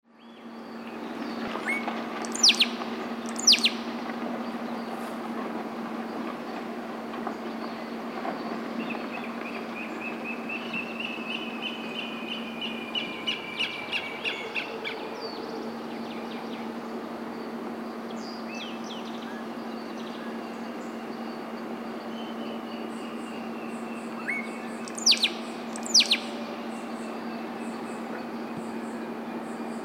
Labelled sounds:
Scrub Blackbird (Dives warczewiczi)
- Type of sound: song
- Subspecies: warczewiczi
- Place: Parque Universitario (PUEAR), Universidad Nacional de Loja, Loja, Ecuador
- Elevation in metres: 2300
- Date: 2014-10-30 08:00